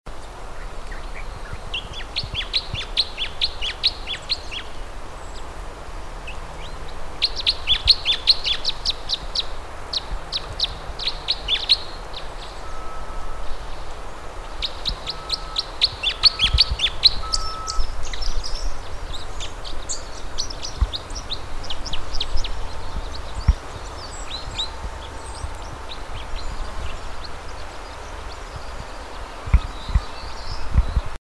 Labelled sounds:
Red Crossbill (Loxia curvirostra)
- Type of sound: call, song
- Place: Rocky Point Bird Observatory, Metchosin, Vancouver Island, BC, Canada
- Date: 2012-07-31 09:03